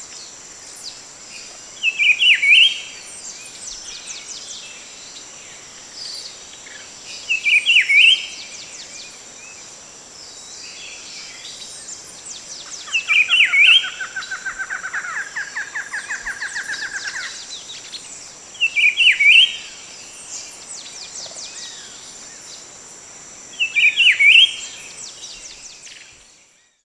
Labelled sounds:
Rufous-browed Peppershrike (Cyclarhis gujanensis)
- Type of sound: song